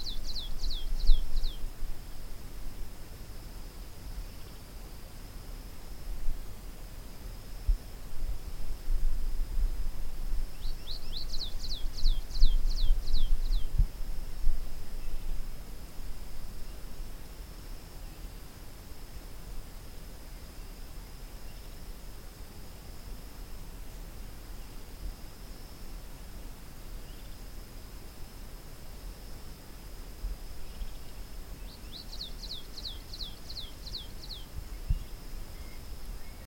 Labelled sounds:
Stripe-tailed Yellow Finch (Sicalis citrina)
- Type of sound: song